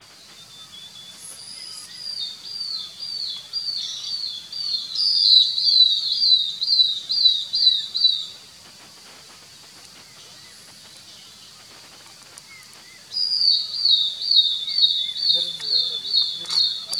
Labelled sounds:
Long-tailed Broadbill (Psarisomus dalhousiae)
- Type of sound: song
- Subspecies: dalhousiae
- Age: adult
- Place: South Shibkhola Tea Garden, Darjeeling, West Bengal, India
- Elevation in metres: 1200
- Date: 2022-09-06 8:00
- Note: Building nest. A very nest as well. Indo-Malayan subtropical montane forest